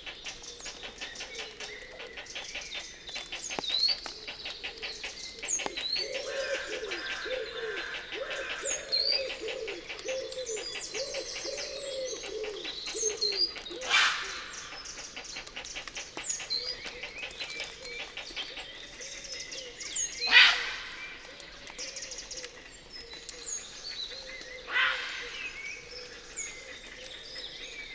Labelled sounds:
Grey Heron (Ardea cinerea)